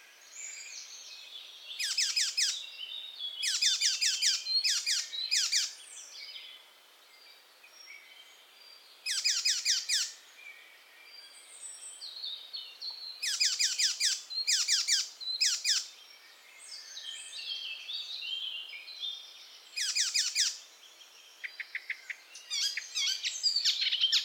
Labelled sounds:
Icterine Warbler (Hippolais icterina)
- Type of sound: song